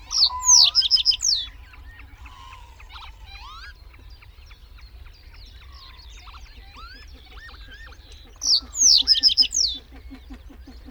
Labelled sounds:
Common Reed Bunting (Emberiza schoeniclus)
- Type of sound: song